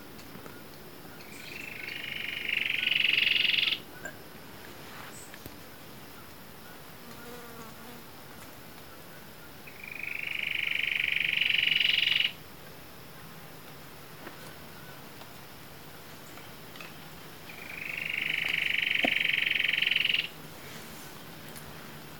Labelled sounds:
Cherrie's Antwren (Myrmotherula cherriei)
- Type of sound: song
- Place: Mitú Cachiveira, Mitú, Colombia
- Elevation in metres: 190
- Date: 2020-01-18 09:27